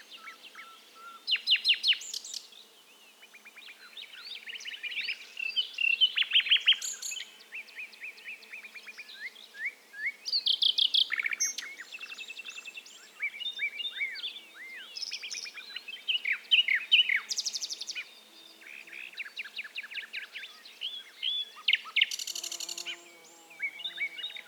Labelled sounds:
Common Nightingale (Luscinia megarhynchos)
- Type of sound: song